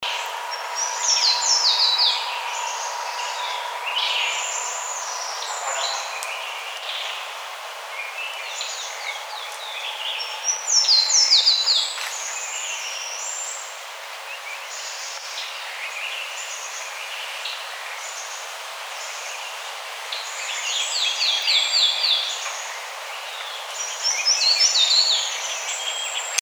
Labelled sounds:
Limestone Leaf Warbler (Phylloscopus calciatilis)
- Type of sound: song
- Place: Nam Kading, Highway 8 at km 78, Laos
- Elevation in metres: 500
- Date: 2013-02-27 08:34
- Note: Same bird as on XC157161. Feeding in high canopy along the edge of limestone cliffs, in mixed bird flock